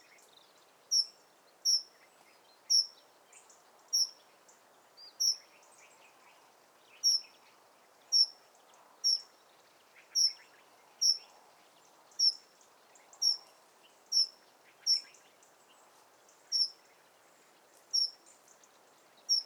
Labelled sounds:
Dunnock (Prunella modularis)
- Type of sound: call